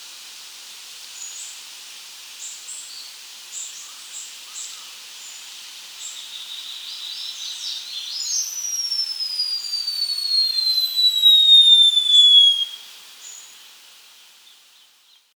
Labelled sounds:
Sharpbill (Oxyruncus cristatus)
- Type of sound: song